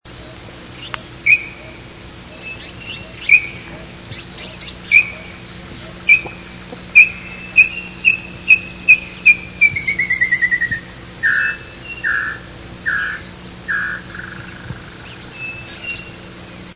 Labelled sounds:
Small-billed Tinamou (Crypturellus parvirostris)
- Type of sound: song
- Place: Serra da Passira, Passira, Pernambuco, Brazil
- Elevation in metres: 171
- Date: 2006-08-06 06:20